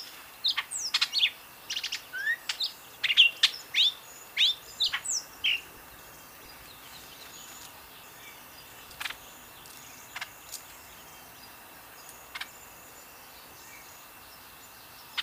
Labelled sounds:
Hooded Oriole (Icterus cucullatus)